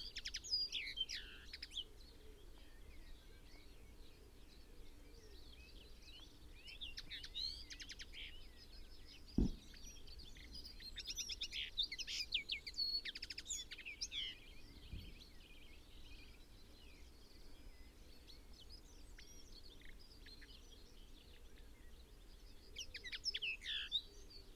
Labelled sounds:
Common Linnet (Linaria cannabina)
- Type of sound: song